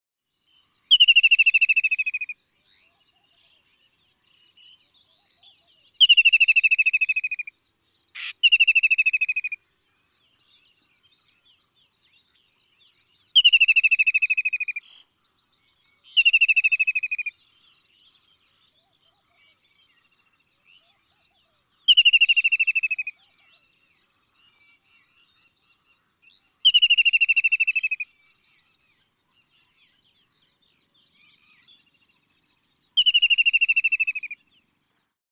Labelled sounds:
White-throated Kingfisher (Halcyon smyrnensis)
- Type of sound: call
- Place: Sultanpur Bird Sanctuary, India
- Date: 2019-04-05 08:00